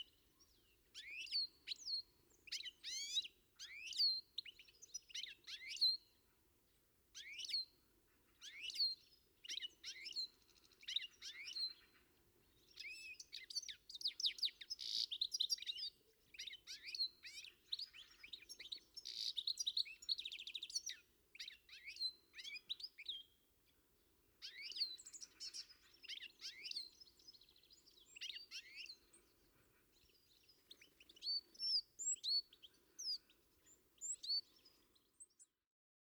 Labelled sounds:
European Goldfinch (Carduelis carduelis)
- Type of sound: song